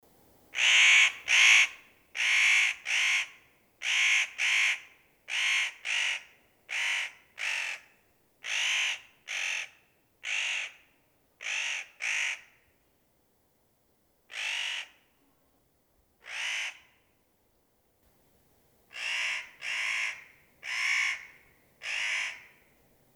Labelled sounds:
Spotted Nutcracker (Nucifraga caryocatactes)
- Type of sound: call
- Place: Furnes, Hosbjor, county of Hedmark, Norway
- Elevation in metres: 540
- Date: 2012-10-03